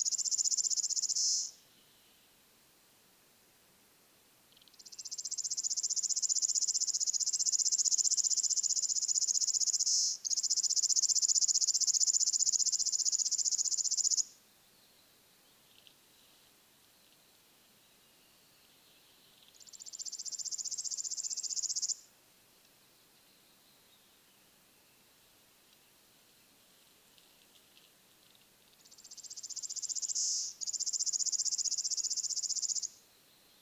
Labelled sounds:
River Warbler (Locustella fluviatilis)
- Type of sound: song